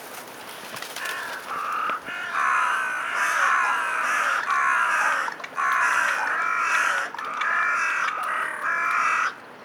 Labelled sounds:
Carrion Crow (Corvus corone)
- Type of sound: alarm call, call
- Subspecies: corone
- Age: adult
- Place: Paris, Arrondissement de Paris, Île-de-France, France
- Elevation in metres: 40
- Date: 2020-02-25 12:00
- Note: Calls from a feeding flock at a food patch. Distance: <5m Edits: -6dB HPF at 500 Hz Equipment: Olympus LS-11 (internal mics)